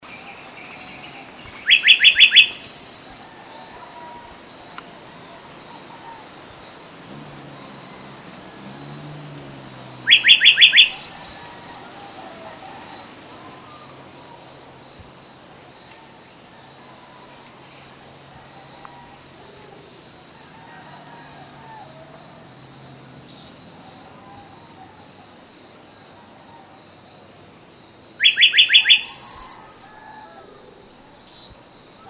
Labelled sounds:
Puerto Rican Bullfinch (Melopyrrha portoricensis)
- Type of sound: call, song
- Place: Hacienda Juanita's, W of Maricao, Puerto Rico
- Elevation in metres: 500
- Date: 2010-04-07 06:40
- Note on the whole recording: Natural song followed by some call notes (beginning at about 1:20)